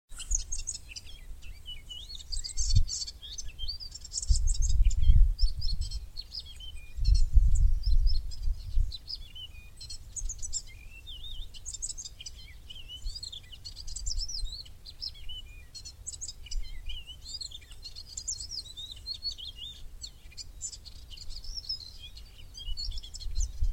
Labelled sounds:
Icterine Warbler (Hippolais icterina)
- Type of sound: subsong
- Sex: male
- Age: adult
- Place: Telpost Brobbelbies Zuid (Voorjaar) (near Uden), Landerd, Noord-Brabant, Netherlands
- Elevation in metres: 20
- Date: 2021-05-11 09:45
- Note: Opname alleen enigszins versterkt en met ruisonderdrukking het geluid van de wind weg gefilterd